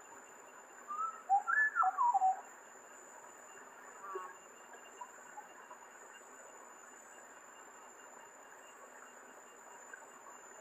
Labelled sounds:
Black-bellied Wren (Pheugopedius fasciatoventris)
- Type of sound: song